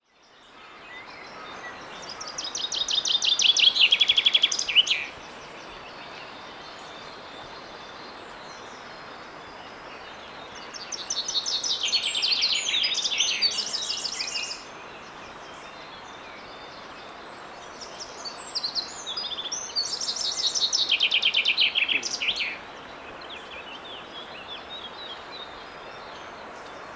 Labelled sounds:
Common Chaffinch (Fringilla coelebs)
- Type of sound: song
- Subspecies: coelebs
- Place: Chanaz, Savoie, Rhône-Alpes, France
- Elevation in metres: 240
- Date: 2015-04-21 12:00